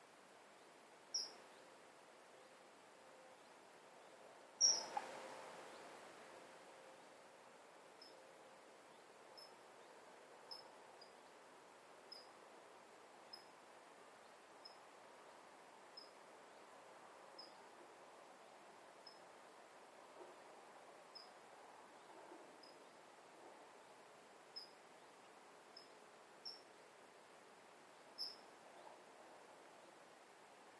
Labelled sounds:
Common Kingfisher (Alcedo atthis)
- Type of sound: flight call
- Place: Bobingen / Schwettinger -in Bayern, Germany
- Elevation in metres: 516
- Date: 2019-09-03
- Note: recordered in a riverside forest of a pond, beneath a creek -- sound was trapped -- ...for 4 days between 5,00-19,30 h MEZ..and between 21,00-4,30 h MEZ...EACH DAY -{{ the analyze of the birds is not shure...couse no bird seen }} background noise is strong the little creek beneath my recorder & some wind ....and farer away traffic noise , sorry. date/time now: tuesday 3.9.19--12,20-19,30 h MEZ...in these IDs now..i used [soft] sometimes "equalizer-audacity": by very loud 'wood saw noise' ..or 'aeroplane noise'. place: ( KUSAwoidMITTEbiotogebieNpondCREEK ). ....see here: all birds of THIS 4 days-place-session